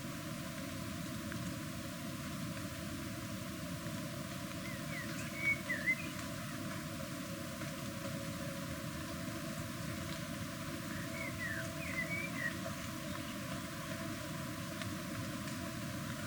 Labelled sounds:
Common Blackbird (Turdus merula)